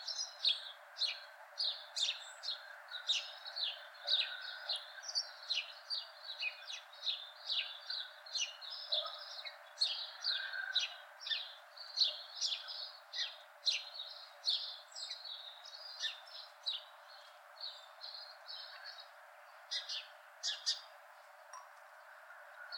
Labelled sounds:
Eurasian Tree Sparrow (Passer montanus)
- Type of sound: song